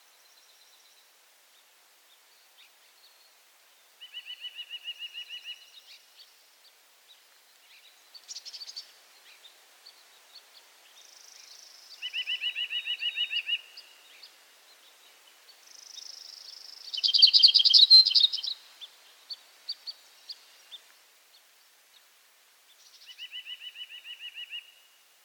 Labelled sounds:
Black-throated Grey Warbler (Setophaga nigrescens)
- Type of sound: song